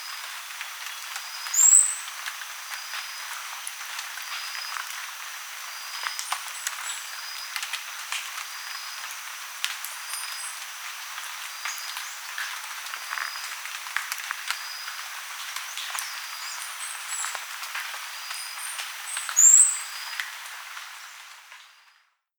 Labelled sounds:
Orange-breasted Fruiteater (Pipreola jucunda)
- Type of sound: call
- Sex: male
- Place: Montezuma Peak Road, Pueblo Rico, Risaralda, W Andes - Tatama National Park, Colombia
- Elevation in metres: 1600
- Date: 2020-01-29 14:30